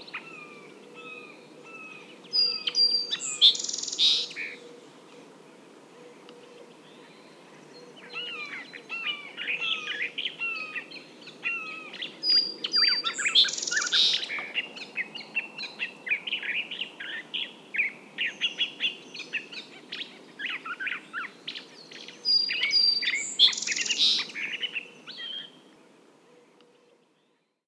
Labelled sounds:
California Thrasher (Toxostoma redivivum)
- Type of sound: song